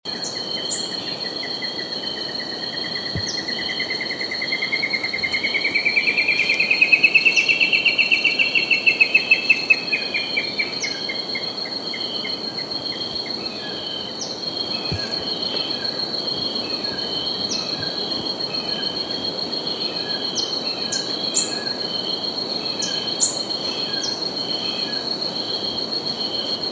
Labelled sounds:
Tyrannine Woodcreeper (Dendrocincla tyrannina)
- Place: PNN Picachos, río Pato cuenca alta, Colombia
- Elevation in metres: 1300
- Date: 1997-11-01